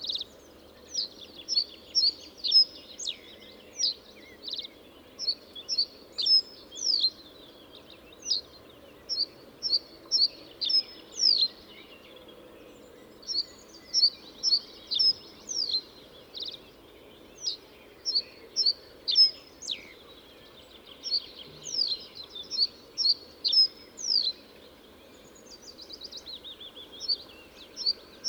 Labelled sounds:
Common Reed Bunting (Emberiza schoeniclus)
- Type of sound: song